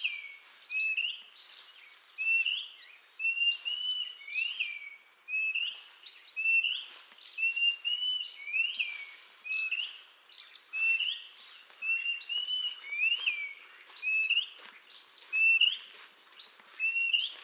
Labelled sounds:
Greater Pewee (Contopus pertinax)
- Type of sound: dawn song